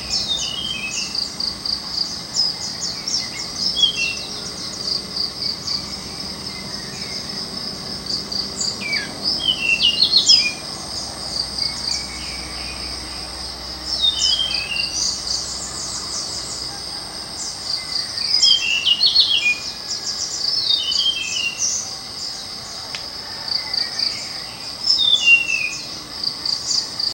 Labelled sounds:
Mangrove Blue Flycatcher (Cyornis rufigastra)
- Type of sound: song